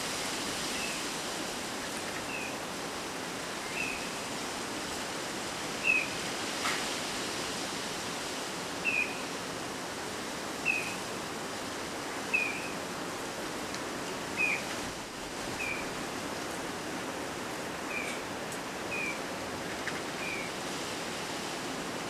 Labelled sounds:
Eurasian Dotterel (Charadrius morinellus)
- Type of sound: nocturnal flight call
- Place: Dunkerque, Nord, Hauts-de-France, France
- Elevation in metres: 10
- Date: 2020-09-17 05:00